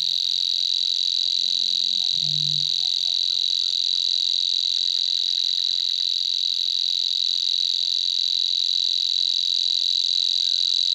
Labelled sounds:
Savi's Warbler (Locustella luscinioides)
- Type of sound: song